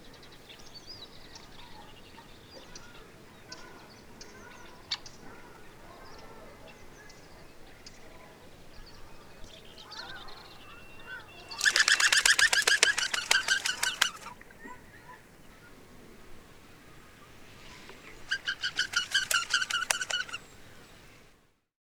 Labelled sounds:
Yellow-eyed Pigeon (Columba eversmanni)